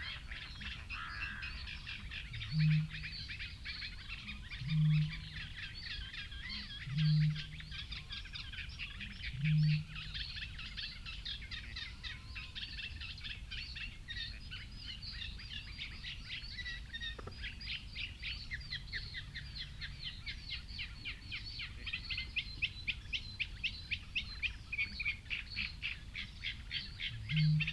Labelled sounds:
Eurasian Bittern (Botaurus stellaris)
- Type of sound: song